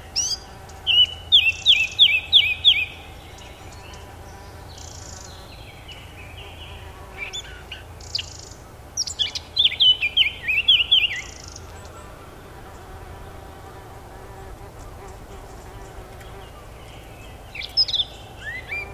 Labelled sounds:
Eurasian Blackcap (Sylvia atricapilla)
- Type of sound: song